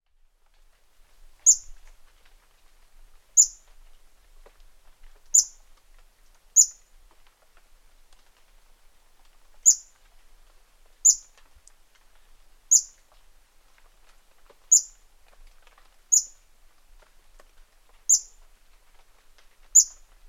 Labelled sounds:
White-browed Spinetail (Hellmayrea gularis)
- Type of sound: call
- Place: Alto de Ventanas, Colombia
- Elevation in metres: 2900